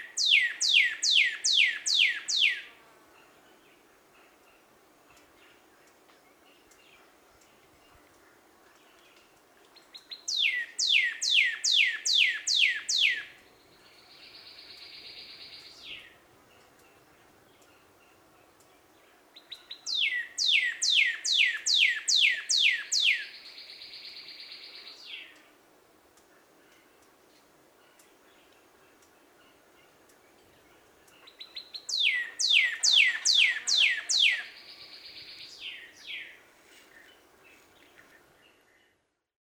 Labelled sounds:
Northern Cardinal (Cardinalis cardinalis)
- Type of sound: song